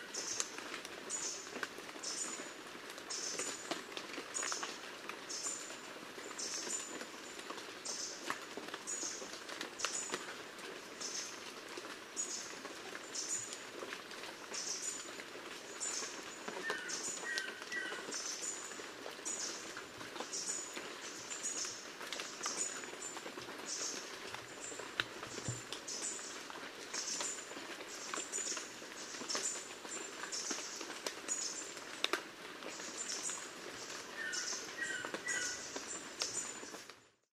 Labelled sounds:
White-bellied Antpitta (Grallaria hypoleuca)
- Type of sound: song